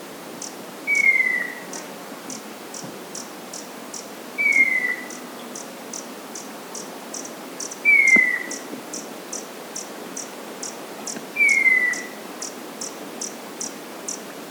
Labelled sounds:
Rufous-faced Antpitta (Grallaria erythrotis)
- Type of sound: call